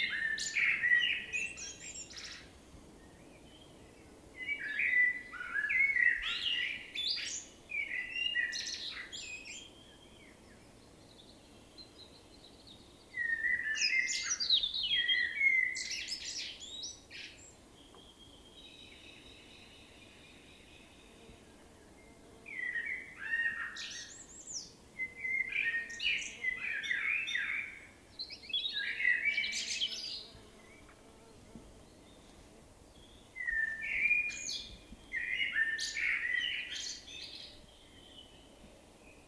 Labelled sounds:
Common Blackbird (Turdus merula)
- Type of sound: song